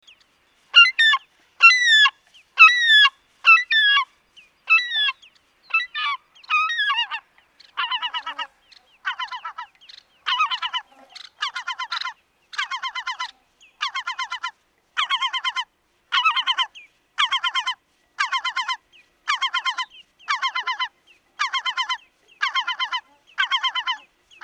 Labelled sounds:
Glaucous Gull (Larus hyperboreus)
- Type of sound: call
- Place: Dalton Highway, Pump Station 4 access road, North Slope Borough, Alaska, United States
- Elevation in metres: 750
- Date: 2014-07-01 10:00